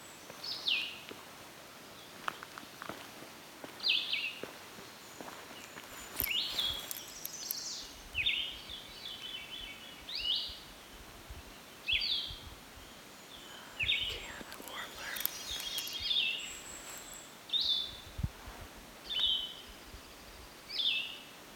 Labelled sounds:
Blue-headed Vireo (Vireo solitarius)
- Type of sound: song